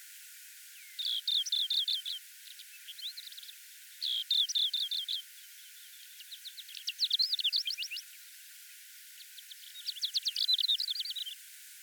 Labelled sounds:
Greater Short-toed Lark (Calandrella brachydactyla)
- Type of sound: song